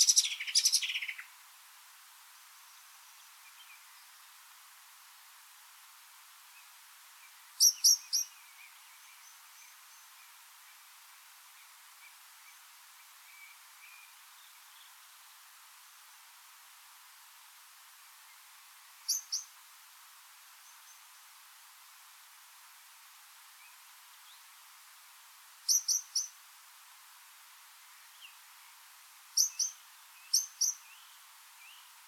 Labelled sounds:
Common Blackbird (Turdus merula)